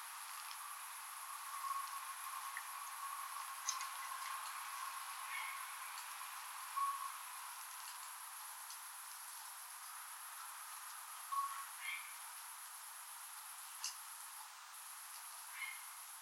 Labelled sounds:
Grey Heron (Ardea cinerea)
- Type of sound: flight call